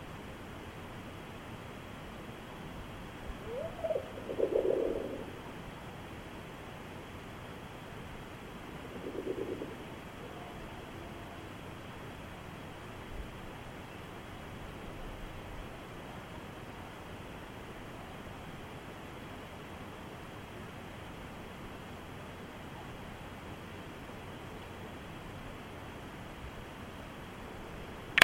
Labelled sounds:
Tawny-browed Owl (Pulsatrix koeniswaldiana)
- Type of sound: song